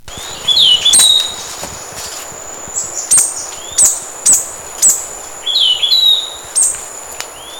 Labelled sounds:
Slaty-backed Nightingale-Thrush (Catharus fuscater)
- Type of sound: song
- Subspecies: hellmayri
- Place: Cerro Pirre, Darien, Panama
- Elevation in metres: 1550
- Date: 2000-12-28